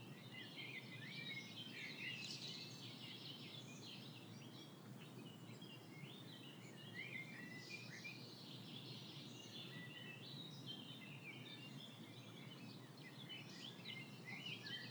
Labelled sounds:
Eurasian Blackcap (Sylvia atricapilla)